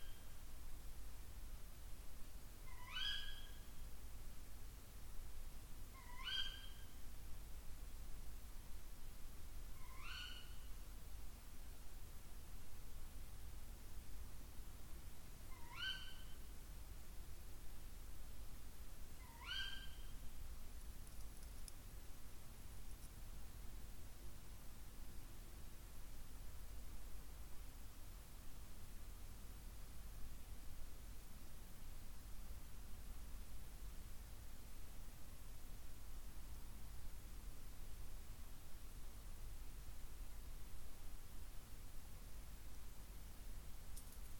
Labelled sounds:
Tawny Owl (Strix aluco)
- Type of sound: call